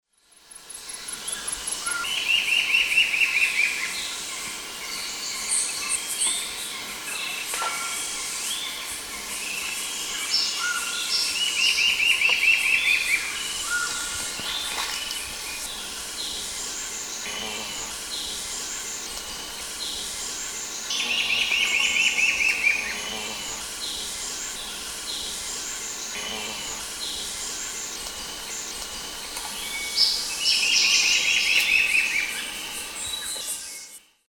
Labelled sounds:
Brown-billed Scythebill (Campylorhamphus pusillus)
- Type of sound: song
- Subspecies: pusillus
- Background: Crested Quetzal (Pharomachrus antisianus)
- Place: Napo: Volcán Sumaco, Ecuador
- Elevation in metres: 1550